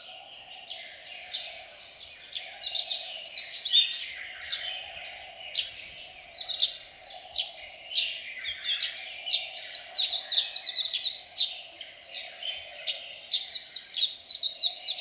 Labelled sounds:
Swinhoe's White-eye (Zosterops simplex)
- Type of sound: dawn song